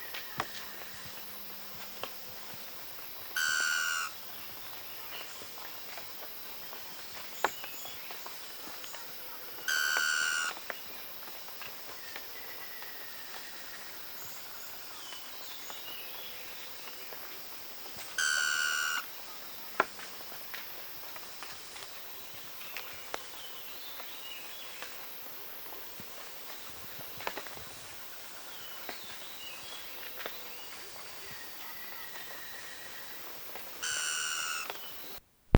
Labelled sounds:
Northern Bentbill (Oncostoma cinereigulare)
- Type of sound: call